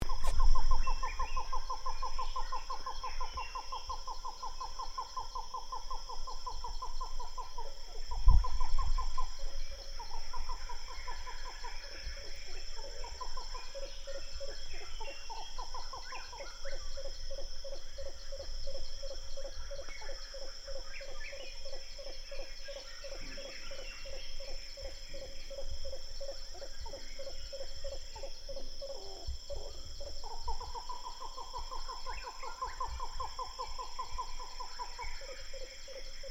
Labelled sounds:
Great Blue Turaco (Corythaeola cristata)
- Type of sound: call, song
- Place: Mbolozoc, Wele-Nzas, Equatorial Guinea
- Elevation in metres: 600
- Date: 2014-12-14 10:00
- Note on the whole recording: Two birds doing a long series of calls from a large tree in a patch of mature secondary within a matrix of agricultural land. The birds were calling back to another pair of Corythaeola cristata (audible in the background)